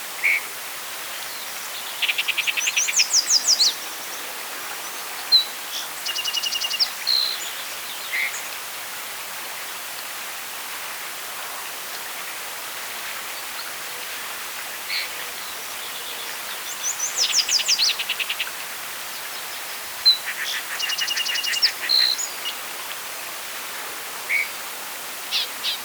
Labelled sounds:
Yellow-breasted Chat (Icteria virens)
- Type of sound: song